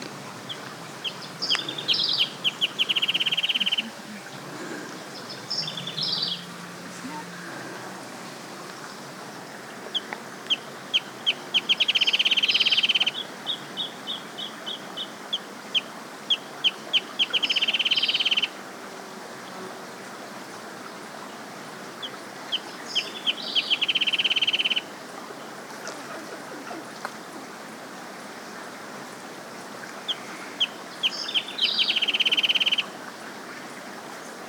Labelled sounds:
Wrentit (Chamaea fasciata)
- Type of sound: song
- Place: Reservoir Canyon Trail, San Luis Obispo, San Luis Obispo County, California, United States
- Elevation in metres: 140
- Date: 2016-06-25 08:00
- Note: Bird was perched on a small tree on a steep slope in mixed Oak/Scrub habitat